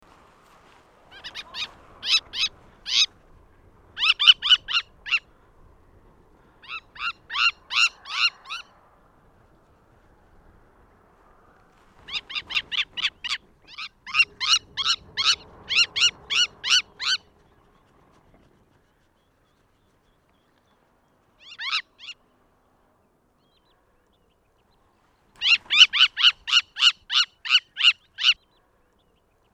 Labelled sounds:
Spot-breasted Lapwing (Vanellus melanocephalus)
- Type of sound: call
- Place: Dinsho wetlands, Ethiopia
- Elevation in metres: 3000
- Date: 2014-12-30 15:45
- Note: calls two birds flushing off a recently tilled agricultural field near the wetlands